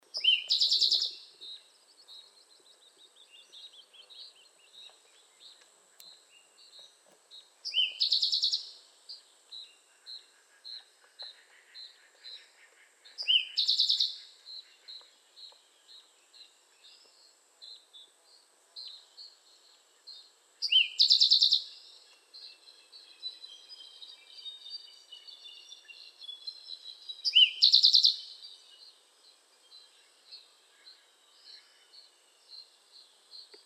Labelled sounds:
Spotted Towhee (Pipilo maculatus)
- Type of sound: song
- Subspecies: griseipygius
- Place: Mesa El Campanero, Yécora, Sonora, Mexico
- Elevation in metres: 1900
- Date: 2018-07-28 10:52
- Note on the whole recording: working its way up through viney tangles around a trunk from 4-8m up; subspecies here less than certain, choice based on ranges in HBW; apparently somewhat clinal with montanus from not much farther north